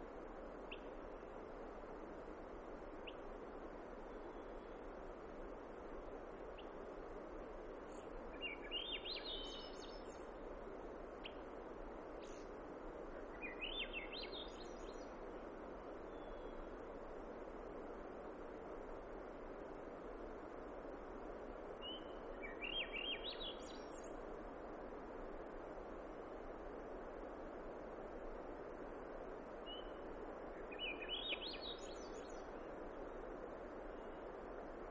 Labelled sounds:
Swainson's Thrush (Catharus ustulatus)
- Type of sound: song